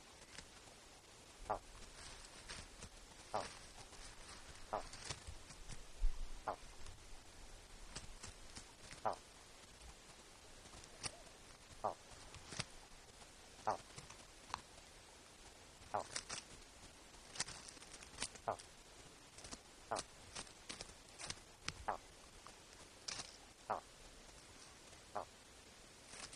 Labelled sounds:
Willow Ptarmigan (Lagopus lagopus)
- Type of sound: call